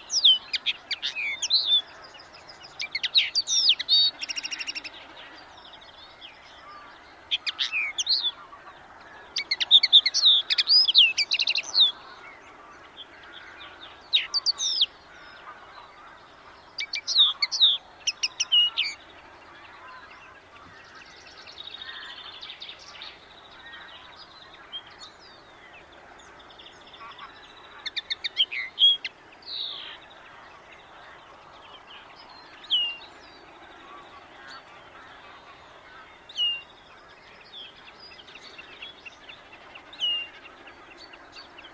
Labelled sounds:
Common Linnet (Linaria cannabina)
- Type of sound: song